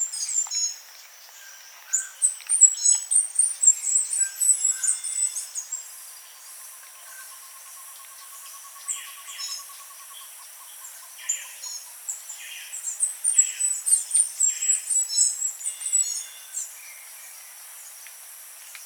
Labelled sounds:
Straw-backed Tanager (Stilpnia argyrofenges)